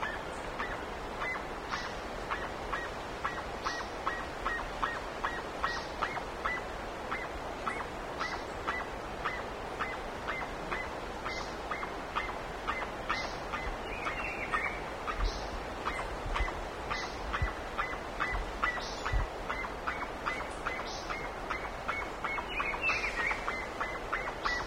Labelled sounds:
Cauca Guan (Penelope perspicax)
- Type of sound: call